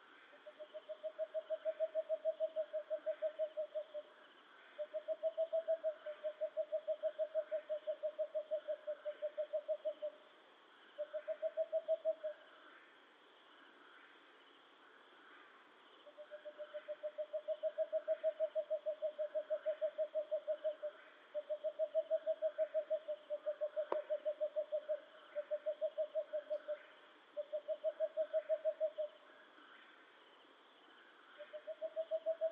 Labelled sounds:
Whiskered Screech Owl (Megascops trichopsis)
- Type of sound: song